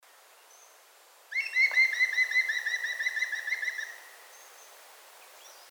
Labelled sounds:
Iberian Green Woodpecker (Picus sharpei)
- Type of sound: call
- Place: Campiña (near Andújar), Jaén, Andalucía, Spain
- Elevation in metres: 300
- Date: 2014-02-17 11:30
- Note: In Eucalyptus-plantation